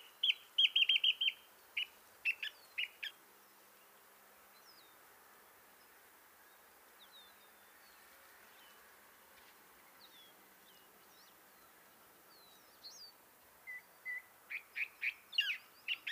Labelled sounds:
California Thrasher (Toxostoma redivivum)
- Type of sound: song